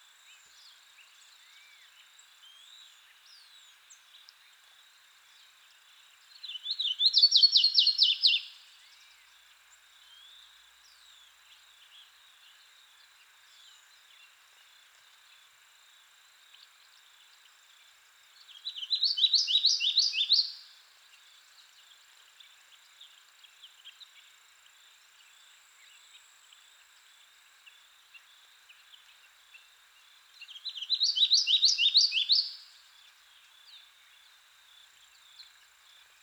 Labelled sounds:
Painted Whitestart (Myioborus pictus)
- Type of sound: song